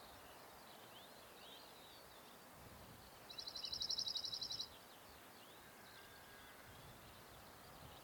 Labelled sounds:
Dark-eyed Junco (Junco hyemalis)
- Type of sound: song
- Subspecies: hyemalis
- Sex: male
- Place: Rattray Head, Aberdeenshire, Scotland, United Kingdom
- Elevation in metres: 10
- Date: 2023-05-10 10:30